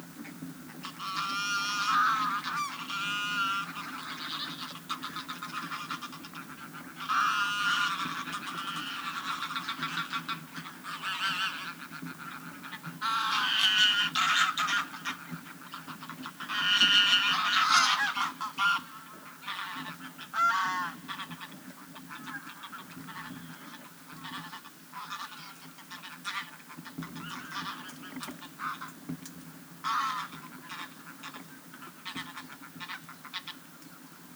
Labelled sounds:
Greylag Goose (Anser anser)
- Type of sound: call
- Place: Suedsee, Laupheim, Biberach, Tübingen, Baden-Württemberg, Germany
- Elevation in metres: 500
- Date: 2023-10-06 16:15